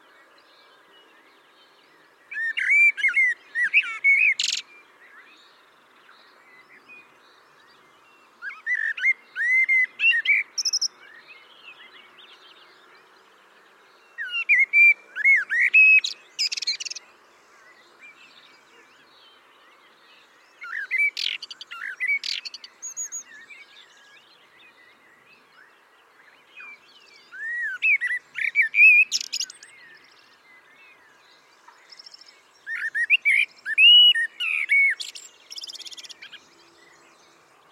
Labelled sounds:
Common Blackbird (Turdus merula)
- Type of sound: song